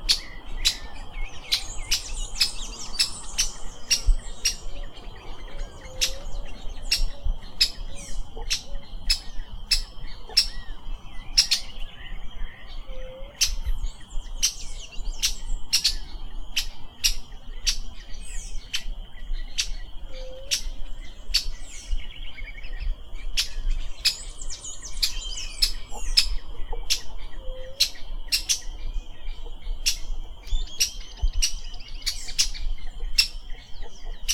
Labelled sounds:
Straight-billed Woodcreeper (Dendroplex picus)
- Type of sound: alarm call